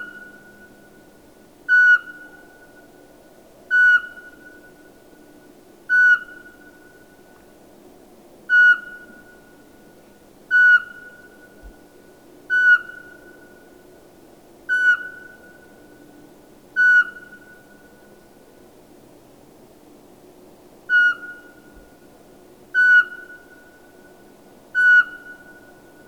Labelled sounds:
Eurasian Pygmy Owl (Glaucidium passerinum)